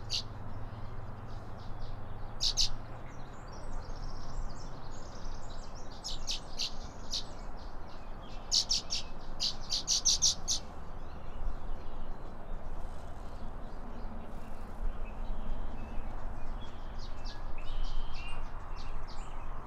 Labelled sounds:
Violet-green Swallow (Tachycineta thalassina)